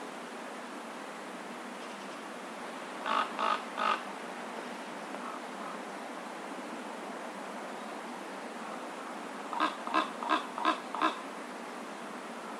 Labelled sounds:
Northern Raven (Corvus corax)